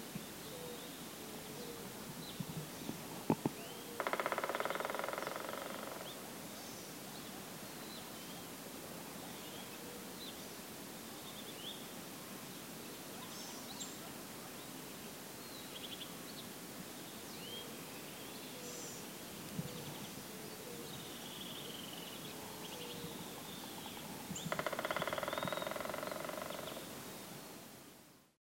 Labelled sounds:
Guayaquil Woodpecker (Campephilus gayaquilensis)
- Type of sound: drumming